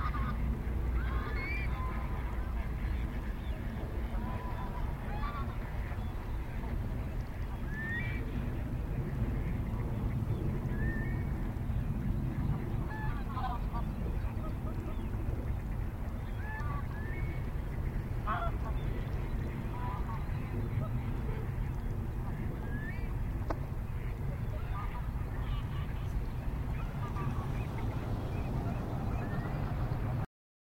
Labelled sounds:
Eurasian Curlew (Numenius arquata)
- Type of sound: song